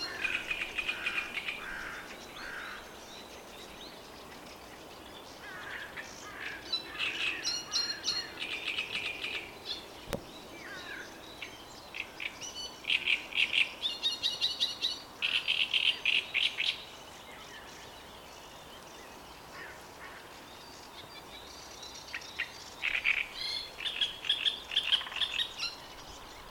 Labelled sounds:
Great Reed Warbler (Acrocephalus arundinaceus)
- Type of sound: song